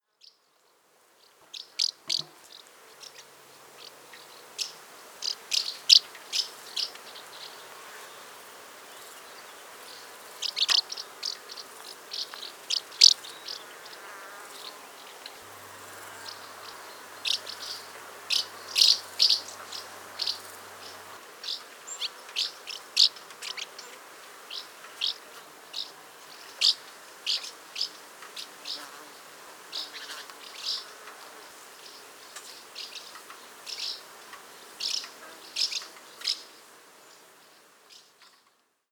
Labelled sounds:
Common House Martin (Delichon urbicum)
- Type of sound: flight call
- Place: Avesa, Verona, Veneto, Italy
- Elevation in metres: 100
- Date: 2014-08-30 13:00
- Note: flight calls during migration